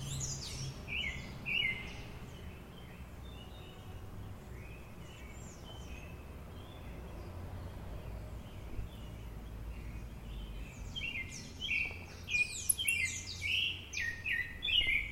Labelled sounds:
Black-billed Thrush (Turdus ignobilis)
- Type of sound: dawn song